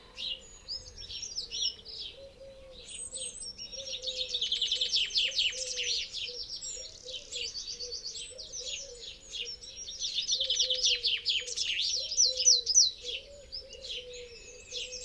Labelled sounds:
Coal Tit (Periparus ater)
- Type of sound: song
- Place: Ryedale District (near Helperthorpe), North Yorkshire, England, United Kingdom
- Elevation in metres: 80
- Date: 2018-04-16 05:55
- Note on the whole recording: Coal tit call ... not filtered ... binaural dummy head ... background noise ... recorded close to possible nest site